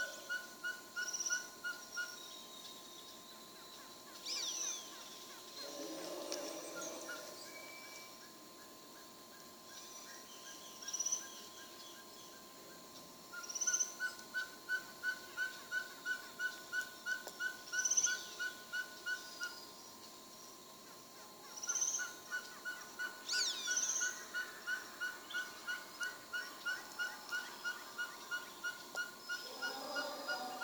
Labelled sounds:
Ferruginous Pygmy Owl (Glaucidium brasilianum)
- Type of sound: call